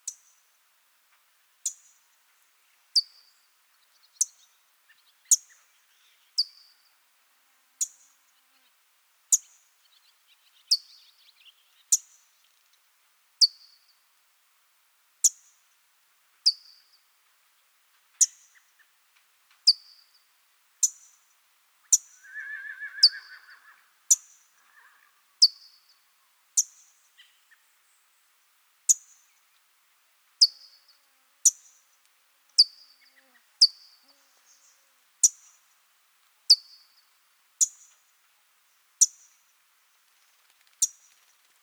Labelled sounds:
Striped Sparrow (Oriturus superciliosus)
- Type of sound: call